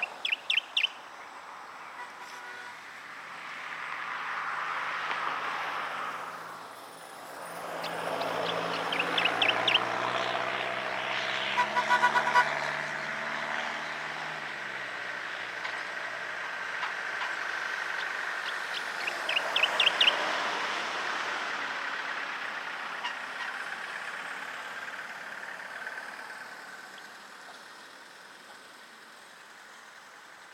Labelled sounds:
Striated Grassbird (Megalurus palustris)
- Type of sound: song